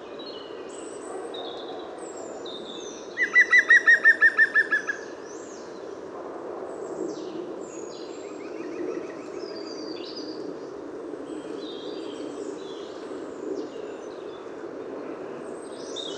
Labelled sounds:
European Green Woodpecker (Picus viridis)
- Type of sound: song